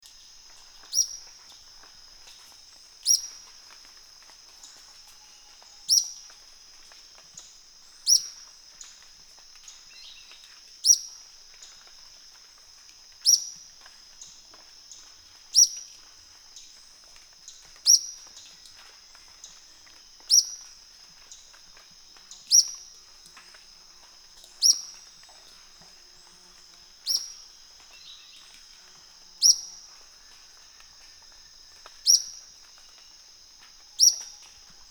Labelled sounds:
Olive-faced Flatbill (Tolmomyias viridiceps)
- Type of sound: call
- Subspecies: viridiceps
- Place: El Para, east of Archidona, Napo, Ecuador
- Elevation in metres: 750
- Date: 2011-01-24 07:40
- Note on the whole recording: natural vocalization; calls from a bird high in the canopy. Lots of noise from dripping in the background